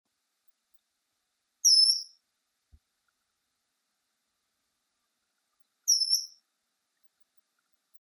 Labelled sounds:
Ochre-lored Flatbill (Tolmomyias flaviventris)
- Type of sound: song
- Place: rio javaés e arredores, Lagoa da Confusão, Tocantins, Brazil
- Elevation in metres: 180
- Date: 2017-07-09 07:30